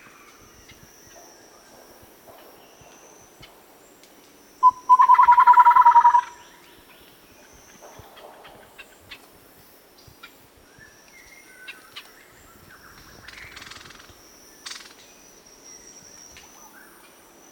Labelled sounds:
Grey-hooded Babbler (Cyanoderma bicolor)
- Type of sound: call
- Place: Tuanan research station, Indonesia
- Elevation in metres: 2
- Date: 2009-11-10